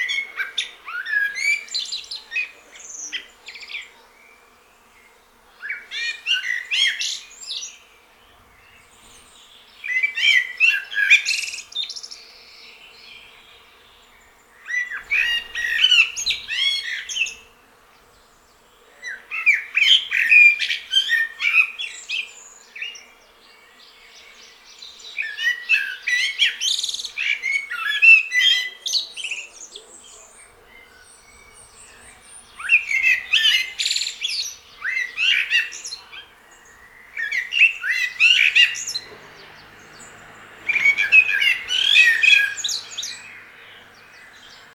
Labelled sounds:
Common Blackbird (Turdus merula)
- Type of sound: Song